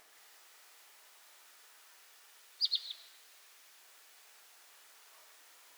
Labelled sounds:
Wood Sandpiper (Tringa glareola)
- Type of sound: nocturnal flight call
- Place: Gironès (near Salt), Girona, Catalunya, Spain
- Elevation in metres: 80
- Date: 2020-04-12 02:12